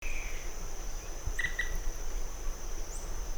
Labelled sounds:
Flammulated Bamboo Tyrant (Hemitriccus flammulatus)
- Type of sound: call
- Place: Ramal Icuriã, Assis Brasil, Acre, Brazil
- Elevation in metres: 320
- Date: 2013-06-26 07:00